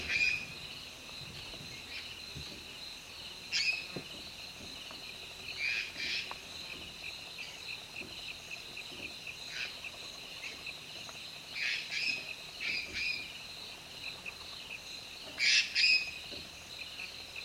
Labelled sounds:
Brown-necked Parrot (Poicephalus fuscicollis)
- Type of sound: call
- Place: Choma, Southern, Zambia
- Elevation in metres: 1400
- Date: 2016-12-17 09:30
- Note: A small flock seen and heard calling from Miombo Woodlands in early summer